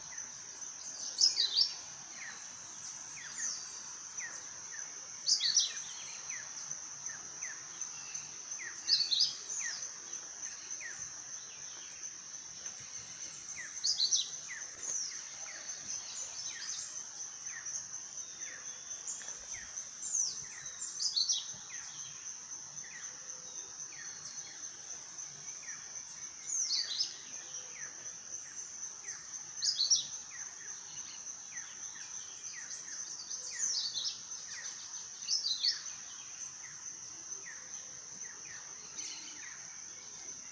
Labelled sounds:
Lesser Greenlet (Pachysylvia decurtata)
- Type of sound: song
- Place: El Valle de Antón, Coclé Province, Panama
- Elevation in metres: 600
- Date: 2021-04-17 07:30